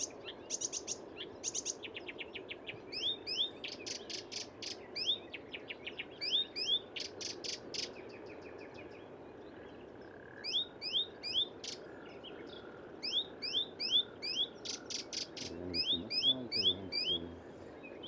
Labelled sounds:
Blyth's Reed Warbler (Acrocephalus dumetorum)
- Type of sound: song